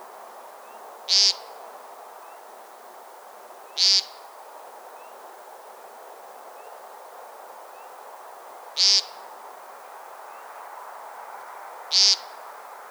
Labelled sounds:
American Woodcock (Scolopax minor)
- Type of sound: call